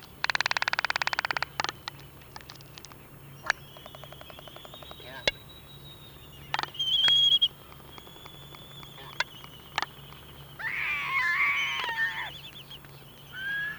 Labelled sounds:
Laysan Albatross (Phoebastria immutabilis)